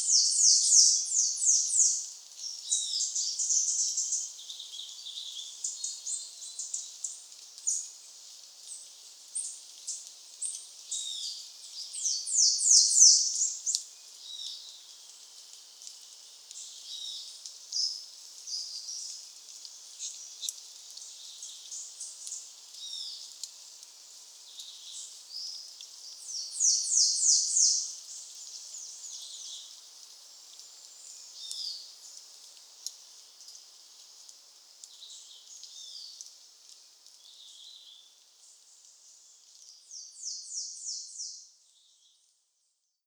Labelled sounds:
Golden-crowned Warbler (Basileuterus culicivorus)
- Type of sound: song